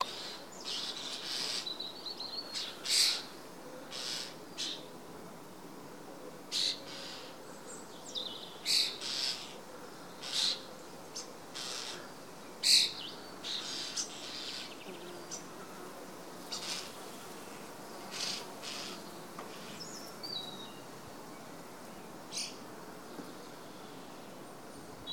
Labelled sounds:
Common Starling (Sturnus vulgaris)
- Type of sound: call
- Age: adult, juvenile
- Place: Norwich, Norfolk, England, United Kingdom
- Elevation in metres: 10
- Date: 2020-05-17 09:50
- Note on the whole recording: Calls from an apparent family party